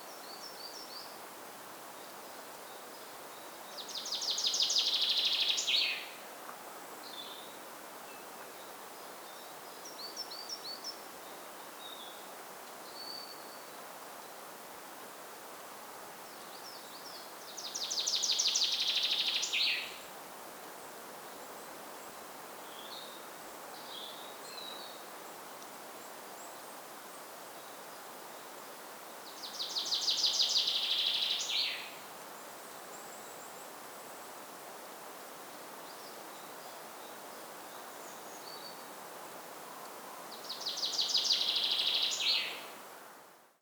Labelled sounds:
Common Chaffinch (Fringilla coelebs)
- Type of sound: song